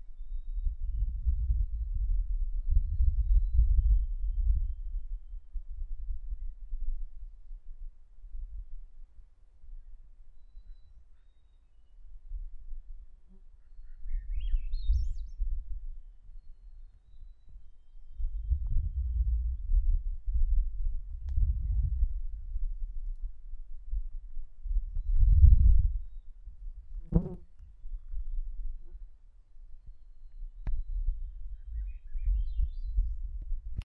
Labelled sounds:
Swainson's Thrush (Catharus ustulatus)
- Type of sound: song